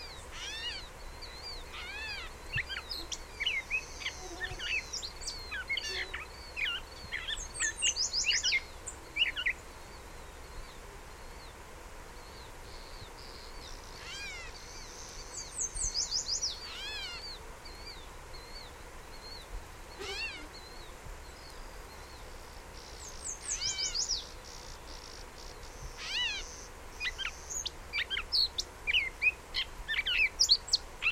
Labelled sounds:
Grey Catbird (Dumetella carolinensis)
- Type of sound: song